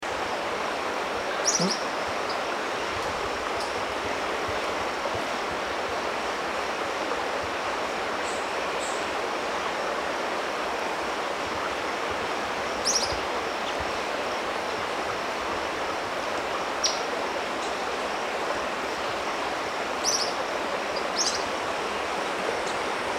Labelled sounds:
Sao Paulo Tyrannulet (Phylloscartes paulista)
- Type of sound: call
- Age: adult
- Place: Caraguatatuba, Caraguatatuba, São Paulo, Brazil
- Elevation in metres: 40
- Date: 2020-06-16 07:00